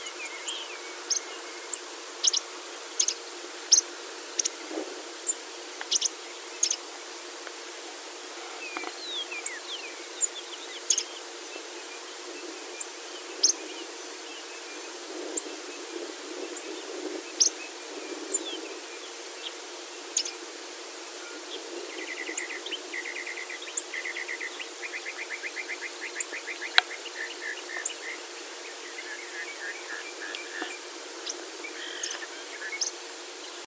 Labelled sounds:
Botteri's Sparrow (Peucaea botterii)
- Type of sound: subsong